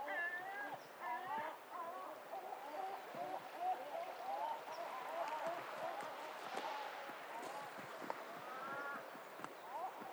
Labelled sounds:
Yellow-footed Gull (Larus livens)
- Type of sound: call